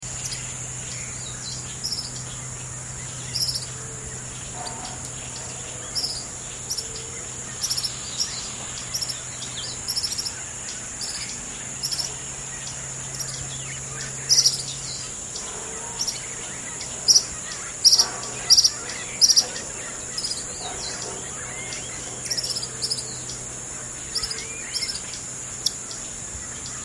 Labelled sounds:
Common Tody-Flycatcher (Todirostrum cinereum)
- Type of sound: call
- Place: Ammo Dump Ponds, Colon Province, Panama
- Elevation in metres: 100
- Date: 2008-07-01 8:00
- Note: A pair of birds engaged in possible courtship behavior